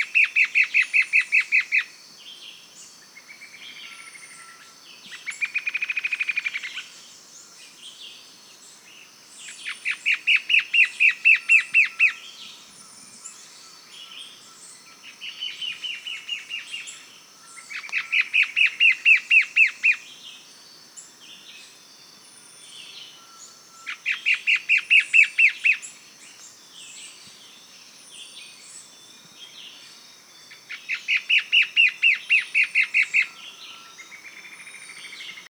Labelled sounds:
Silvery-flanked Antwren (Myrmotherula luctuosa)
- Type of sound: song